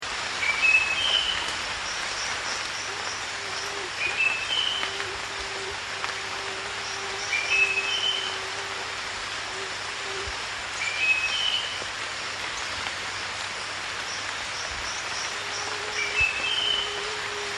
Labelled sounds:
Lawrence's Thrush (Turdus lawrencii)
- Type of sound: call
- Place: Tuichi-Hondo, 30 km se of Chalalan; Madidi NP, La Paz, Bolivia
- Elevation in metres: 350
- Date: 2001-02-27 15:15
- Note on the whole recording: After playback. The last calls were after playing back the first calls (aka rebound playback)